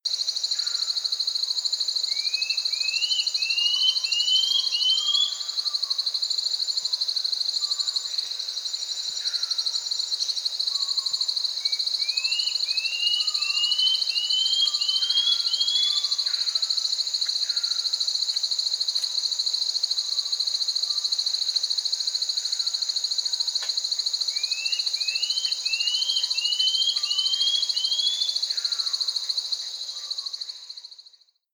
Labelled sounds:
Common Scale-backed Antbird (Willisornis poecilinotus)
- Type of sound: song
- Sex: male
- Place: Reserva Natural Palmarí, Rio Javarí, AM, Brazil
- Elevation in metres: 80
- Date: 2018-08-22 07:00